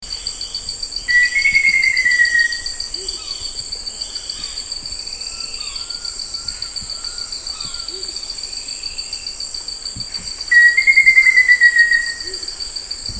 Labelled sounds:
Black-faced Antthrush (Formicarius analis)
- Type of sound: song
- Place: Novo Repartimento, Pará, Brazil
- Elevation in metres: 90
- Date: 2015-01-17 07:00